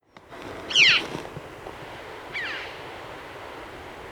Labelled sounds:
Red-billed Chough (Pyrrhocorax pyrrhocorax)
- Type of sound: call, flight call
- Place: Ouessant, Finistère, Bretagne, France
- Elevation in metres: 30
- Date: 2017-10-30 10:00